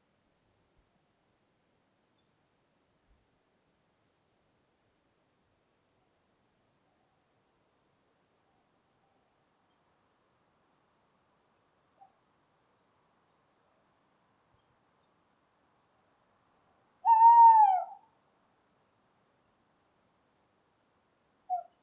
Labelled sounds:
Tawny Owl (Strix aluco)